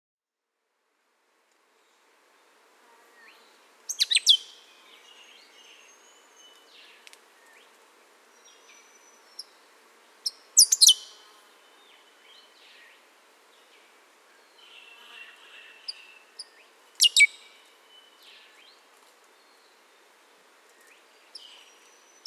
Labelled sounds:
Crescent Honeyeater (Phylidonyris pyrrhopterus)
- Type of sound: song
- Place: Lune River, Huon Valley Council, Tasmania, Australia
- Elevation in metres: 50
- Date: 2020-11-17 10:30